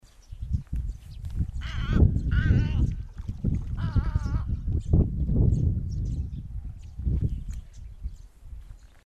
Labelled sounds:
Little Egret (Egretta garzetta)
- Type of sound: call
- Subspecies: garzetta
- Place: Fangyuan Township, Changhua County, Taiwan Province, Taiwan
- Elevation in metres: 0
- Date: 2014-04-16 07:21